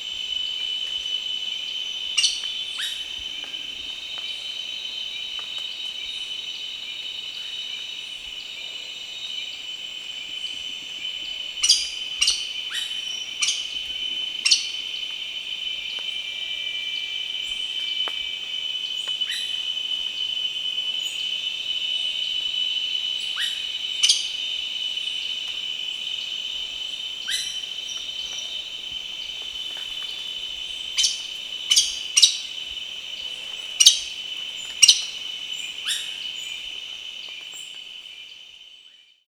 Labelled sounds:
Black-necked Aracari (Pteroglossus aracari)
- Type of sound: call